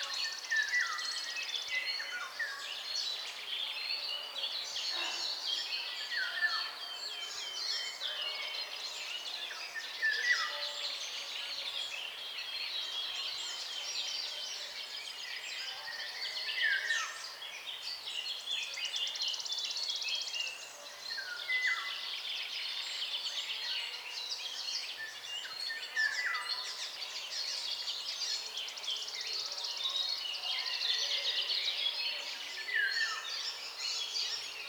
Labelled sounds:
Eurasian Golden Oriole (Oriolus oriolus)
- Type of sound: song